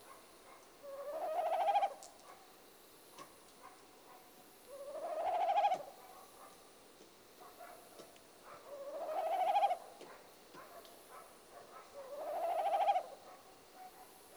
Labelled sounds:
Tawny Owl (Strix aluco)